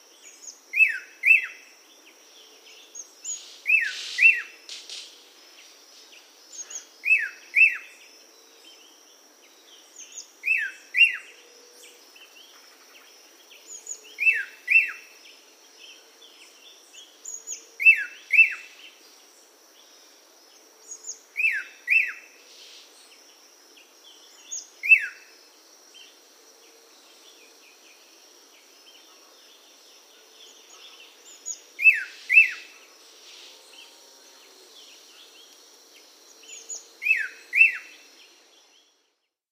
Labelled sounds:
Long-billed Wren (Cantorchilus longirostris)
- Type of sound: call
- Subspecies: longirostris
- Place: 6km north of Perequê, RJ, Brazil
- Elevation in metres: 20
- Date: 2015-11-12 10:00